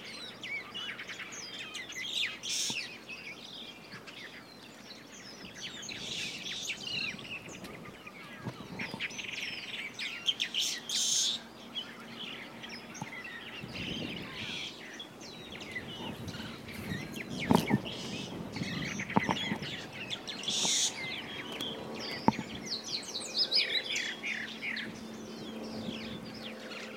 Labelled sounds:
Peruvian Meadowlark (Leistes bellicosus)